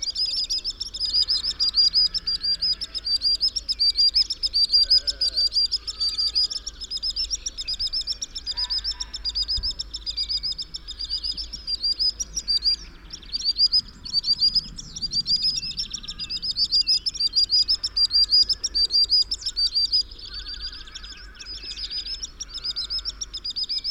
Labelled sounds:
Common Sandpiper (Actitis hypoleucos)